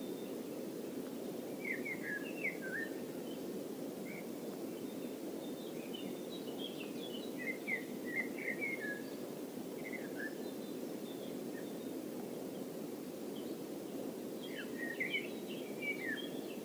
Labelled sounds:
Common Blackbird (Turdus merula)
- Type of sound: song